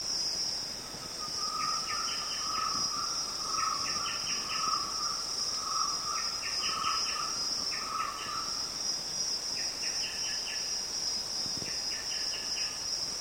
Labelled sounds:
Pin-striped Tit-Babbler (Mixornis gularis)
- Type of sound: song
- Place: Vu Qang, Ha Tinh Province, Vietnam
- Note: Previously published on AVoCet as AV5247. Certainty: 100%. ID determined by: not specifically indicated; recordist normally sees birds recorded and indicates if any question; familiar. GPS: Threatened Birds of Asia. staccato call Recorded June 8-12, 1994